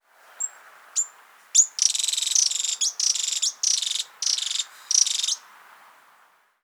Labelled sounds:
Thorn-tailed Rayadito (Aphrastura spinicauda)
- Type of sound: song
- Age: adult
- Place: Laguna de Icalma, Chile
- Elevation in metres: 1200
- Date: 2024-03-03 09:30